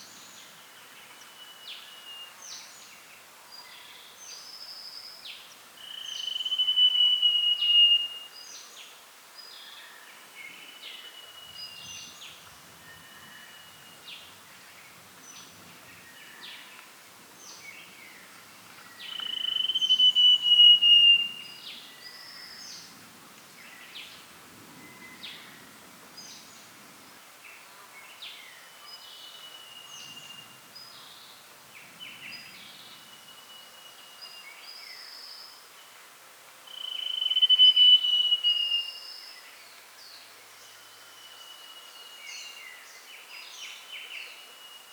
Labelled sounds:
Dark-backed Sibia (Heterophasia melanoleuca)
- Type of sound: song